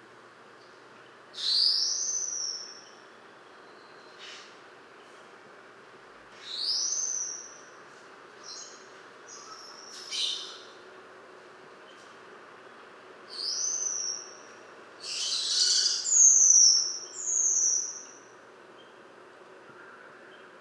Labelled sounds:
Taiwan Whistling Thrush (Myophonus insularis)
- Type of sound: call